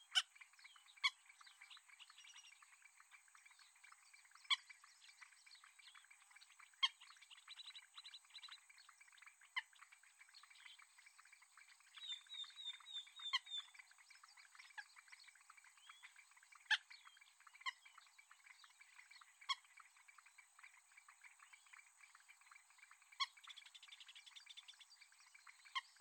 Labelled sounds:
Common Gallinule (Gallinula galeata)
- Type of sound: call